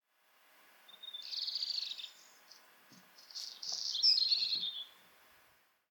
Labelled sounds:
Black Redstart (Phoenicurus ochruros)
- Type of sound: song
- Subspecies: gibraltariensis
- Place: Monfragüe (near Torrejón el Rubio), Cáceres, Extremadura, Spain
- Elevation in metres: 320
- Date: 2022-03-31 21:00